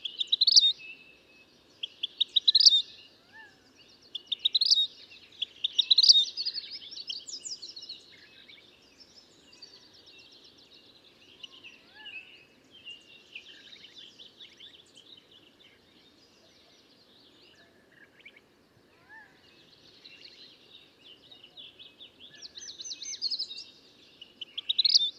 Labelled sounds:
Vermilion Flycatcher (Pyrocephalus obscurus)
- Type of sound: dawn song